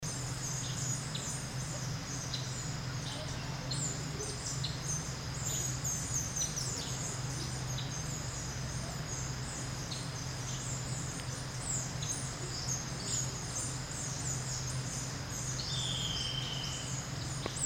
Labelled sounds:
Streak-headed Woodcreeper (Lepidocolaptes souleyetii)
- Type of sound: call
- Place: Río Santiago Nature Resort, Masica, Atlántida, Honduras
- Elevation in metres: 160
- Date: 2016-02-02 15:30